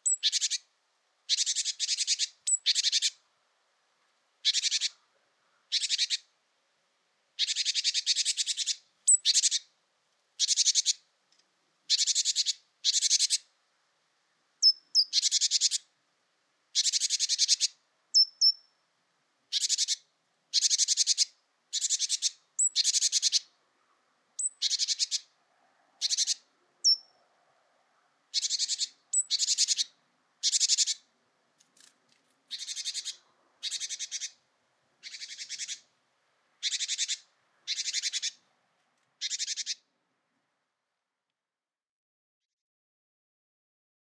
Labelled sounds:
Great Tit (Parus major)
- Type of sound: alarm call